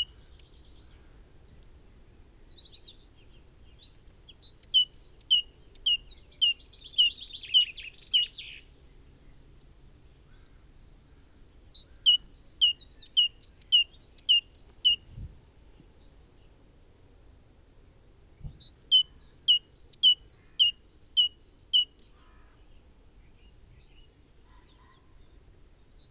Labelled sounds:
Great Tit (Parus major)
- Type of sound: song